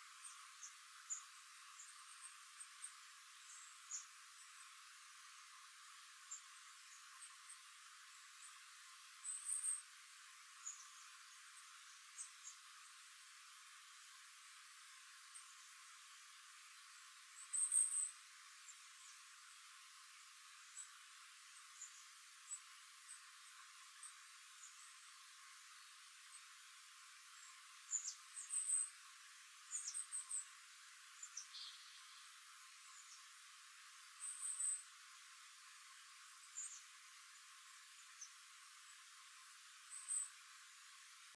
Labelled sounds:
Long-tailed Tit (Aegithalos caudatus)
- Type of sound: call